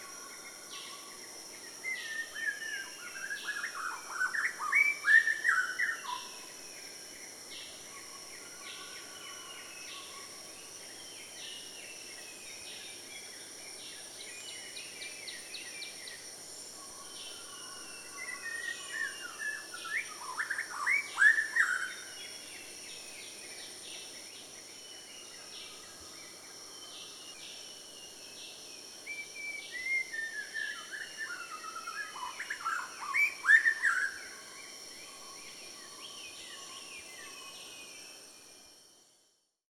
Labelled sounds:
White-crowned Shama (Copsychus stricklandii)
- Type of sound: song